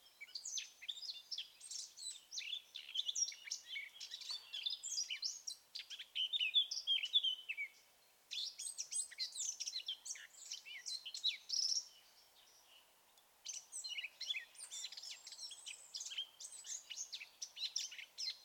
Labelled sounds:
Eurasian Blackcap (Sylvia atricapilla)
- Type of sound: song